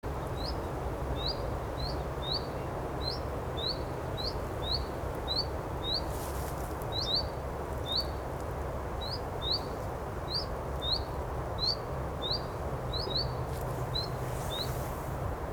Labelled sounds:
Common Redstart (Phoenicurus phoenicurus)
- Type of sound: call
- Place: Cheboksary, gorod Cheboksary, Республика Чувашская - Чувашия, Russian Federation
- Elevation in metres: 190
- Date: 2013-10-07 08:30